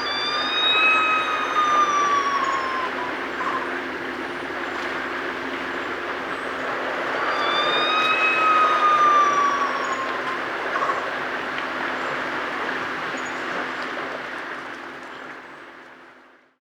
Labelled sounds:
Philippine Megapode (Megapodius cumingii)
- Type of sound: song